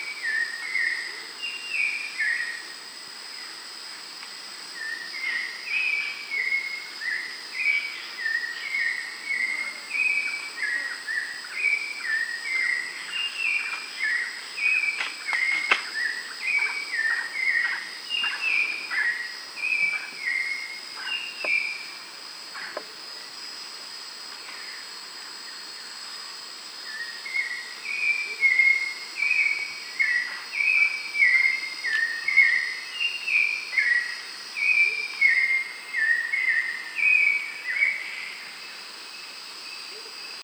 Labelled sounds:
Hauxwell's Thrush (Turdus hauxwelli)
- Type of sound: song